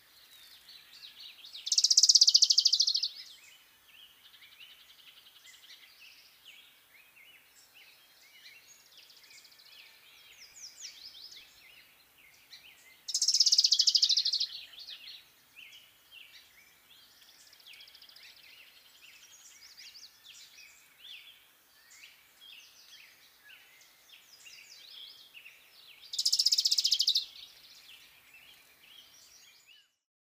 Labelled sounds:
Orange-crowned Warbler (Leiothlypis celata)
- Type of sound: song